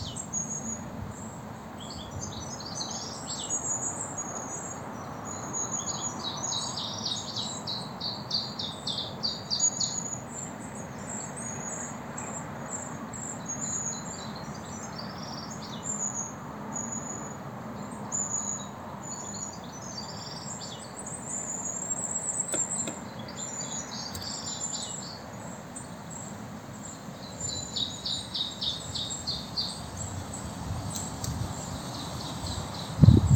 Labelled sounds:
Iberian Chiffchaff (Phylloscopus ibericus)
- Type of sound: song